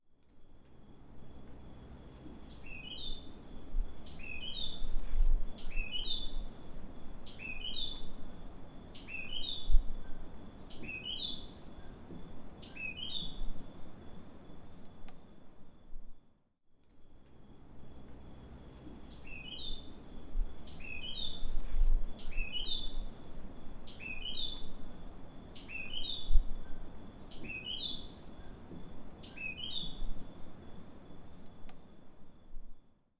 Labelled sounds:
Grey-breasted Wood Wren (Henicorhina leucophrys)
- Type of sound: song
- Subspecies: leucophrys
- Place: Cóndor Mirador road, El Pangui, Zamora Chinchipe, Ecuador
- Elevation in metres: 1500
- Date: 2019-09-05 08:30